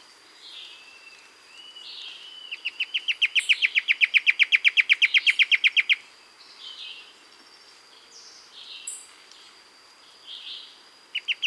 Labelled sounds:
Black-hooded Antwren (Formicivora erythronotos)